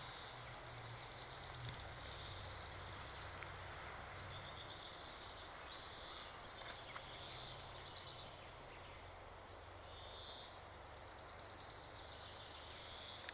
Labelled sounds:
Wood Warbler (Phylloscopus sibilatrix)
- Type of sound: song